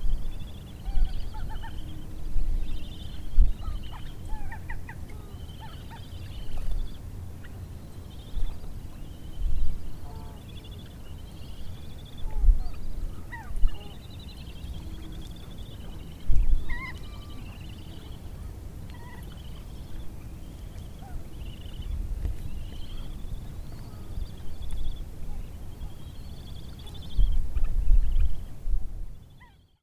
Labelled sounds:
Crab-plover (Dromas ardeola)